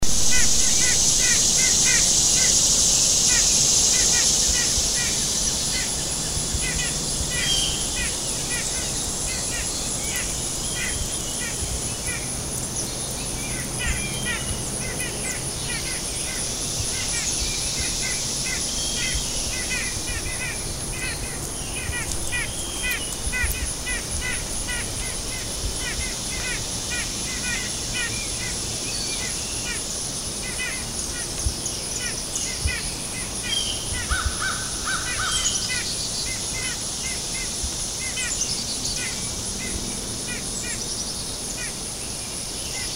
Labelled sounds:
White-breasted Nuthatch (Sitta carolinensis)
- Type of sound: call
- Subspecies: carolinensis
- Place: United States Knoxville, Tennessee, United States
- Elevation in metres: 100
- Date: 2010-07-18